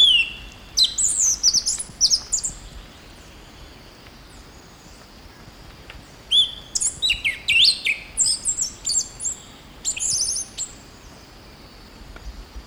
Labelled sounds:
Yellow-legged Thrush (Turdus flavipes)
- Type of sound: song